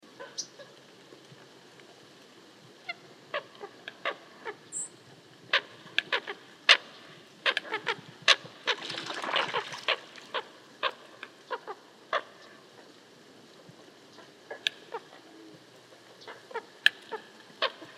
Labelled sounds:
American Coot (Fulica americana)
- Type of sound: call, interaction calls
- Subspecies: americana
- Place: San Bernardino National Wildlife Refuge, Cochise County, Arizona, United States
- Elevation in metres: 1100
- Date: 2020-10-04 13:34